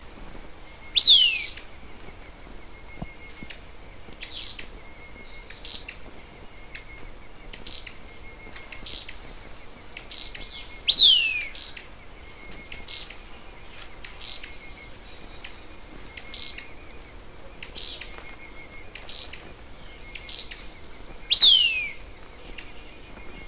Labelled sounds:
Mountain Elaenia (Elaenia frantzii)
- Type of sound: call
- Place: Colonia Tovar area, Aragua, Venezuela
- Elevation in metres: 1800
- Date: 1997-03-01 07:00
- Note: ID certainty 100%. (Archiv. tape 53 side B track 8 seq. A)